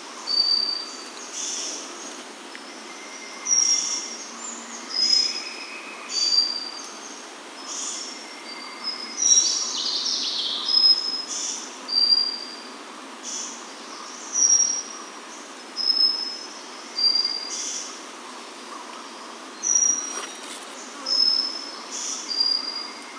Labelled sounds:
Pygmy Cupwing (Pnoepyga pusilla)
- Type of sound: song